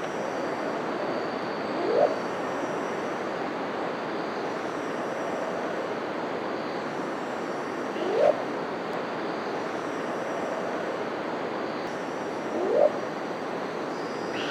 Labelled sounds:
Green Imperial Pigeon (Ducula aenea)
- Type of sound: song